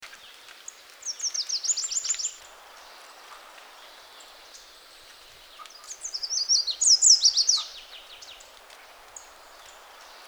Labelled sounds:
Red Warbler (Cardellina rubra)
- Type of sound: call, song
- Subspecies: melanauris
- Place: Reserva de la Chara Pinta (Tufted Jay Preserve), Sinaloa, Mexico
- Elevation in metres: 2200
- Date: 2015-04-14 11:10